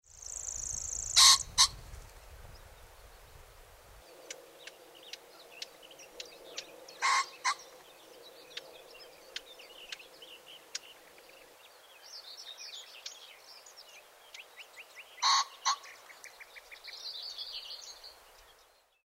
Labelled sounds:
Common Pheasant (Phasianus colchicus)
- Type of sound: call
- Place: Zeereep k34, Meijendel, Wassenaar, ZH, Netherlands
- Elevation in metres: 12
- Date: 2011-05-04 08:50
- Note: Three indirect takes from two positions of the same cock. Original intervals ca 3 and 5 minutes. [52.130, 4.309]